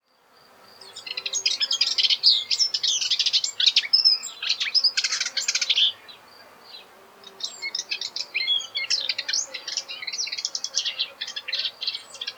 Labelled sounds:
Eastern Subalpine Warbler (Curruca cantillans)
- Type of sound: imitation, song
- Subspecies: cantillans
- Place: Acquapendente, Province of Viterbo, Lazio, Italy
- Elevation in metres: 400
- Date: 2023-06-11 19:00